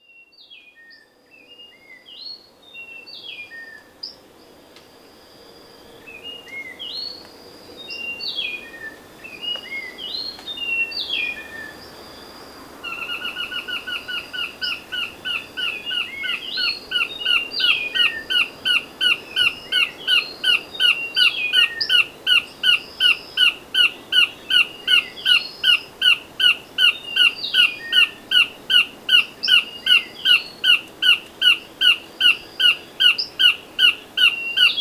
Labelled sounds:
Choco Tapaculo (Scytalopus chocoensis)
- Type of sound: song
- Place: Reserva Natural río Ñambí, Vereda el Barro, Altaquer, Barbacoas, Nariño., Colombia
- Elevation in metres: 1100
- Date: 2014-01-30 17:30
- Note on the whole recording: Distance: 3 m to mic. ID accurancy: 100%. Habitat: Low montane rain forest. Code: NAMBI _1566. TASCAM DR 100 MKII with Sennheiser ME 66